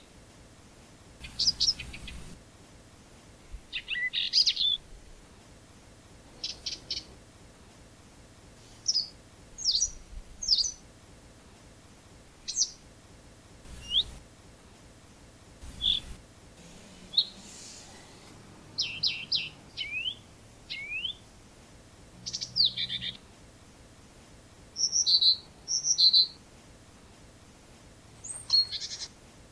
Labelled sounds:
Blyth's Reed Warbler (Acrocephalus dumetorum)